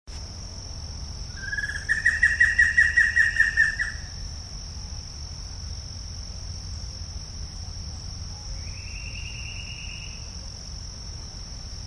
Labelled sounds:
Giant Antshrike (Batara cinerea)
- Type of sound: song
- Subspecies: cinerea
- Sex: male
- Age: adult
- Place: Blumenau, Santa Catarina, Brazil
- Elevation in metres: 260
- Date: 2022-01-30 07:00
- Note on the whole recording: Habitat: Low forest extract, in the midst of a tangle of bamboos of the Chusquea genus